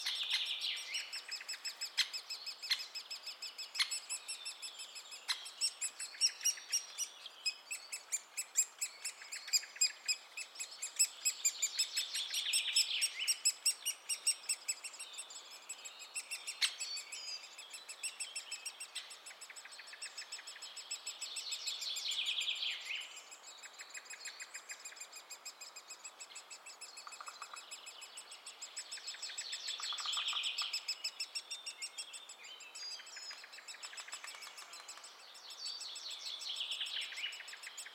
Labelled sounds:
Great Spotted Woodpecker (Dendrocopos major)
- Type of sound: alarm call, begging call
- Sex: female
- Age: adult, nestling
- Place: Stolowe Mts. NP, Kudowa-Zdrój, kłodzki, Województwo dolnośląskie, Poland
- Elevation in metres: 750
- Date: 2023-05-30 09:40
- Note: nest-hole in the spruce, female's alarm call